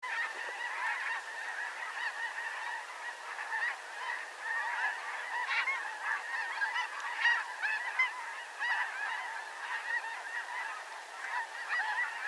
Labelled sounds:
Snow Goose (Anser caerulescens)
- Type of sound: call
- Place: NW Reeder Rd, Canal Access, Sauvie Island, Multnomah County, Oregon, United States
- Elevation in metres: 10
- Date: 2019-11-06 16:06
- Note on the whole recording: Large flock flying overhead. Mostly snow goose with lots of cackling geese mixed in